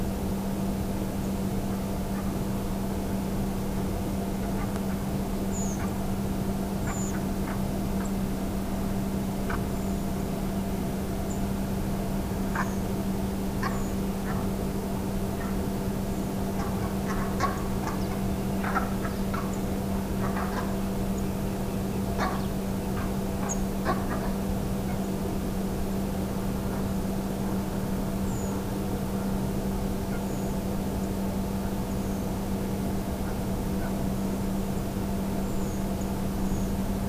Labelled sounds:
Brant Goose (Branta bernicla)
- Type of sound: nocturnal flight call
- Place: Rochefort, Charente-Maritime, Nouvelle-Aquitaine, France
- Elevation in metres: 10
- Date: 2022-11-05 04:30